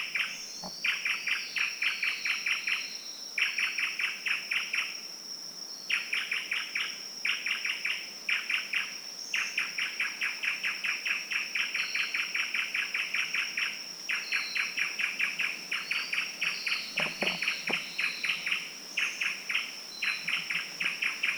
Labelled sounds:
Blue-backed Manakin (Chiroxiphia pareola)
- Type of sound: call